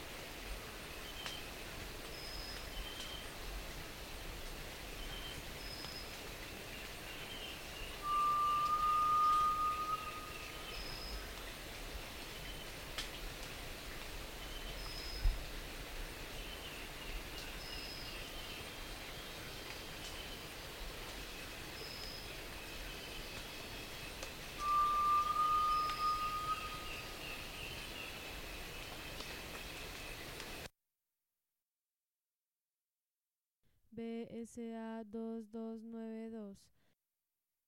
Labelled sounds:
Cinereous Tinamou (Crypturellus cinereus)
- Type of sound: song
- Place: PNN Chiribiquete, Solano, Caquetá, Colombia
- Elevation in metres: 350
- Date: 2000-01-04